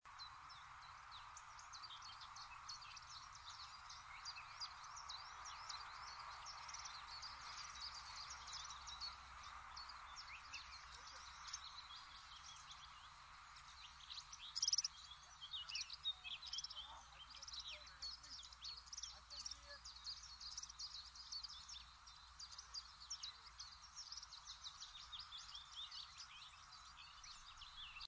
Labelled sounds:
European Serin (Serinus serinus)
- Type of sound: flight call
- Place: Ketelbrug - Kamperhoek, Netherlands
- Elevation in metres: 0
- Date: 2020-04-11 11:47